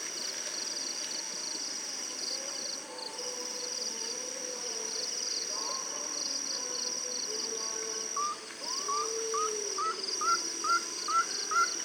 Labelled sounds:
Pale-vented Bush-hen (Amaurornis moluccana)
- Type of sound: call